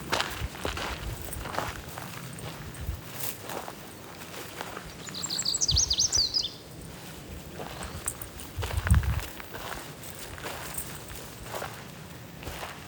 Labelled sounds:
Lazuli Bunting (Passerina amoena)
- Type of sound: song